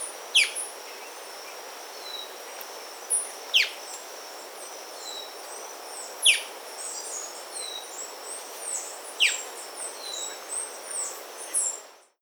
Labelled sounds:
Santa Marta Antbird (Drymophila hellmayri)
- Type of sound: call
- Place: Santa Marta, Magdalena, Colombia
- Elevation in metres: 1500
- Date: 2018-12-02 10:30